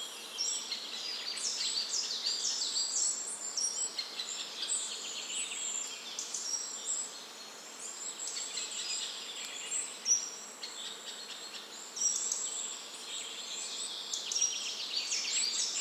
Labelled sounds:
Middle Spotted Woodpecker (Dendrocoptes medius)